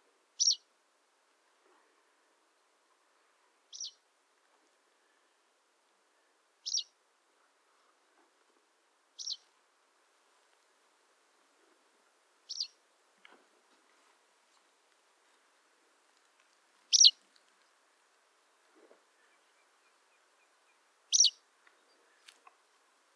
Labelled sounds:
Pallas's Reed Bunting (Emberiza pallasi)
- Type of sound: call